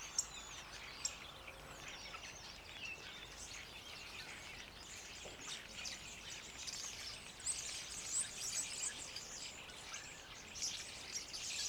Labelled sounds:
Common Starling (Sturnus vulgaris)
- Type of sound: call